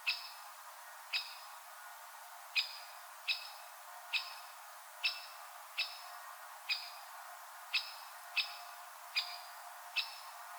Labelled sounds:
Great Spotted Woodpecker (Dendrocopos major)
- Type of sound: call